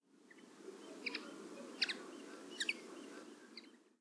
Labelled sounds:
Common Linnet (Linaria cannabina)
- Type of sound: call
- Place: Werkendam, Werkendam, Noord-Brabant, Netherlands
- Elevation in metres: 0
- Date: 2017-07-15 11:30